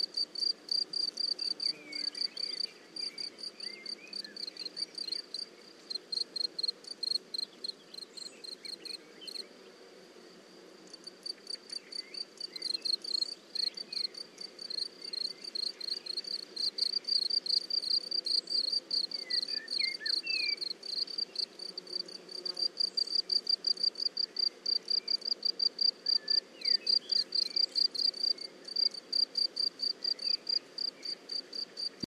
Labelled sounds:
Field Cricket (Gryllus campestris)